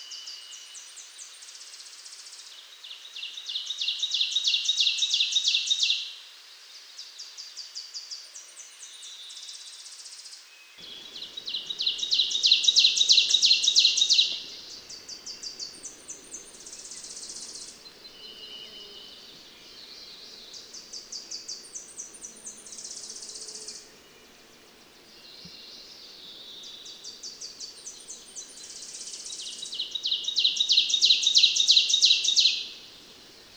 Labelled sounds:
Ovenbird (Seiurus aurocapilla)
- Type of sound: song